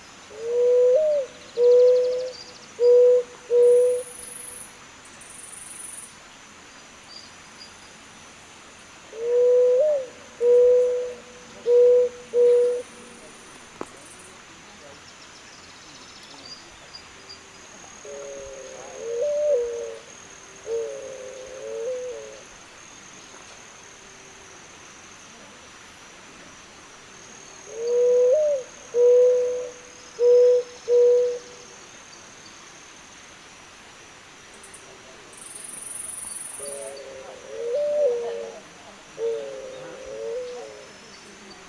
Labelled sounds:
Zenaida Dove (Zenaida aurita)
- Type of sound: song